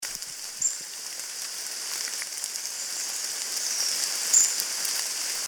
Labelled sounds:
Spotted Barbtail (Premnoplex brunnescens)
- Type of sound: call
- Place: Monte Verde Cloud Forest Reserve, Costa Rica
- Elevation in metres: 1700
- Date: 2013-05-30 11:00